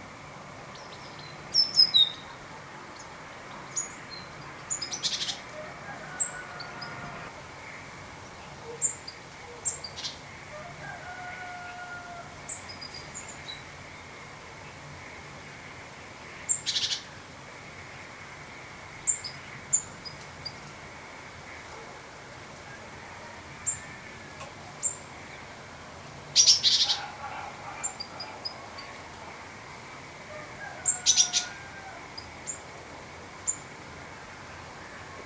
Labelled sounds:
Great Tit (Parus major)
- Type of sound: call